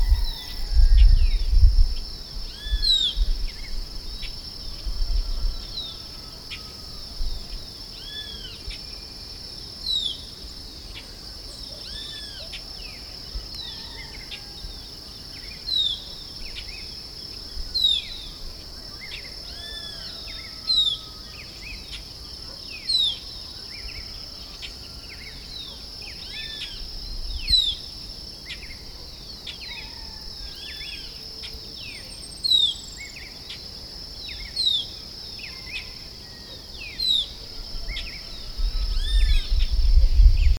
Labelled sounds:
Greyish Baywing (Agelaioides badius)
- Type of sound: call
- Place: Carlos Pellegrini, Corrientes, Argentina
- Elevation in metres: 70
- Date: 2017-03-28 08:30